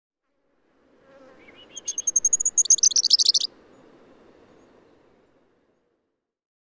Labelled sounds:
Splendid Fairywren (Malurus splendens)
- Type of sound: call
- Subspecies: splendens
- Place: The Loop, Kalbarri National Park, Kalbarri, Australia
- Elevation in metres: 200
- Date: 2012-05-11 11:17
- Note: Same individual as XC 107846. Male in eclipse plumage. Recording equipment: Telinga Pro 7 Dat Mic, Sound Devices 702